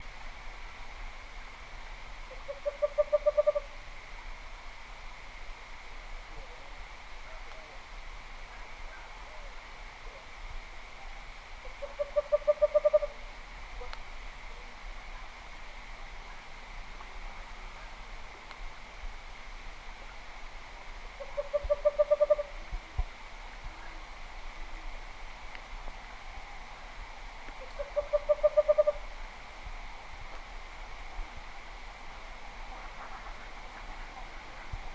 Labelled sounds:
Western Screech Owl (Megascops kennicottii)